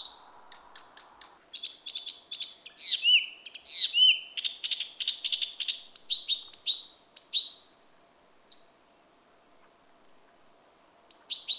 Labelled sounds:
Blyth's Reed Warbler (Acrocephalus dumetorum)